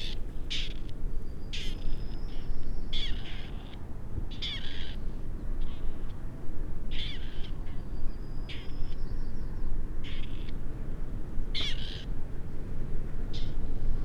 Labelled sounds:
Grey Partridge (Perdix perdix)